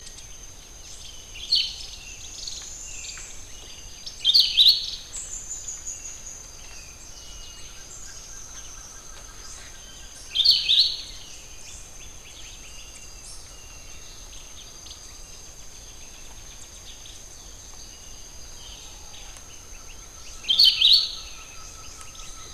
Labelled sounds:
Lesser Greenlet (Pachysylvia decurtata)